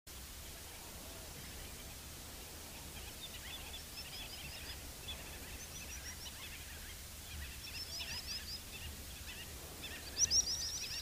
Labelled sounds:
Common Sandpiper (Actitis hypoleucos)
- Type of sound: call
- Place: salinas de bonanza, sanlúcar de barrameda, cádiz, andalucía, Spain
- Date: 2016-08-07
- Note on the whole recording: Grabación obtenida por audiotrampeo en un cristalizador de salinas